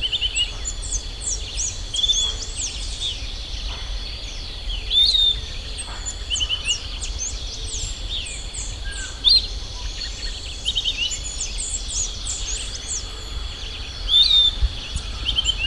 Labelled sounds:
Piratic Flycatcher (Legatus leucophaius)
- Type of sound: song